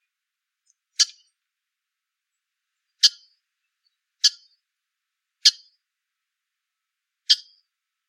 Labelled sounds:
Puerto Rican Oriole (Icterus portoricensis)
- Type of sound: call
- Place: Bosque Estatal Maricao, Puerto Rico
- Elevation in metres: 800
- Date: 2016-03-13 11:30